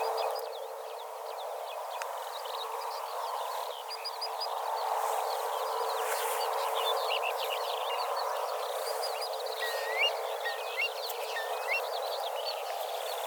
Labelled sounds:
Eurasian Curlew (Numenius arquata)
- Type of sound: call